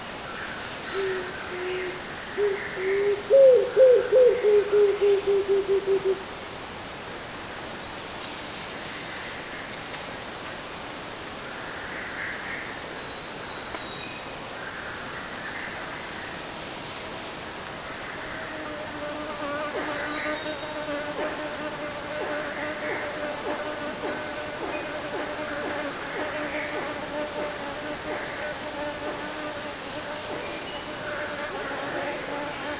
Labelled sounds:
Eastern Bronze-naped Pigeon (Columba delegorguei)
- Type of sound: song
- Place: Suni camp, Chita Forest, southern Udzungwa Scarp, Tanzania
- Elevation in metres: 1502
- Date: 2019-07-10 08:43